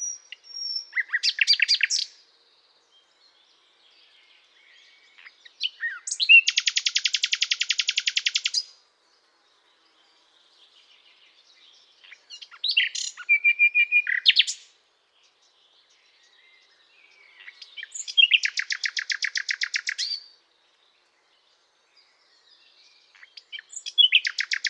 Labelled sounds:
Common Nightingale (Luscinia megarhynchos)
- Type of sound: song